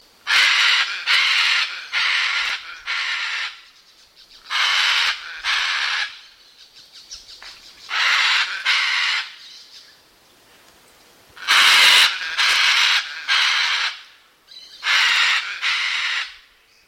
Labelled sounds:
Scarlet Macaw (Ara macao)
- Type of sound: song
- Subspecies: cyanopterus
- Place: Cresta Montosa, Chinandega Department, Nicaragua
- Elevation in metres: 220
- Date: 2016-03-31 09:30